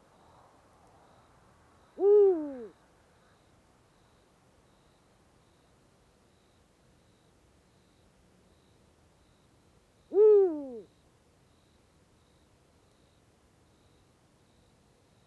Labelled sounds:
Eurasian Eagle-Owl (Bubo bubo)
- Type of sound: song